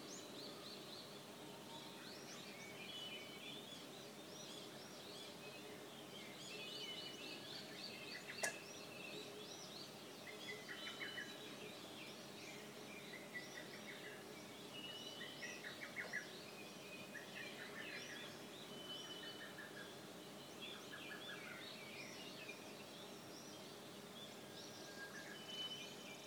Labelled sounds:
Lesser Cuckoo (Cuculus poliocephalus)
- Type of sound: song